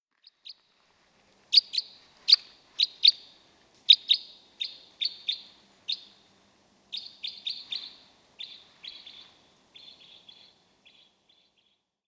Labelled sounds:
Red Crossbill (Loxia curvirostra)
- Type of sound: flight call
- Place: Fisklösen, Falun Municipality, Dalarnas län, Sweden
- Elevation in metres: 200
- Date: 2021-10-17 12:00